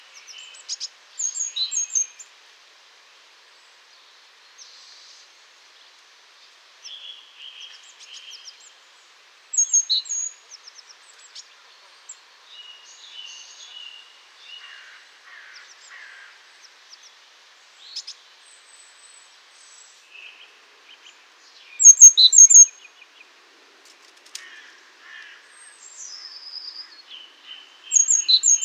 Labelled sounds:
Great Tit (Parus major)
- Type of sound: call, flight call, song
- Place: Gif-sur-Yvette, Essonne, Île-de-France, France
- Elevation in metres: 70
- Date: 2020-01-11 08:30